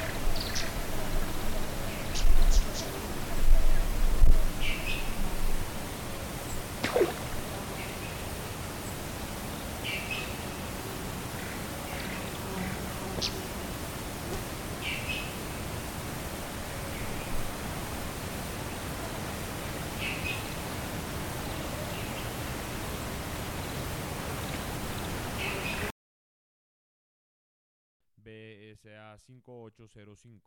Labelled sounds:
White-banded Swallow (Atticora fasciata)